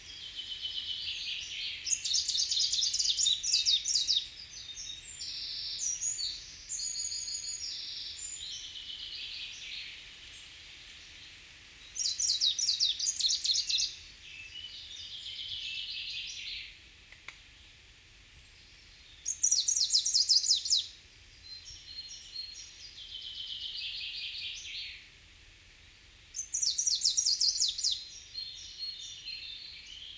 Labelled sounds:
Greenish Warbler (Phylloscopus trochiloides)
- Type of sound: song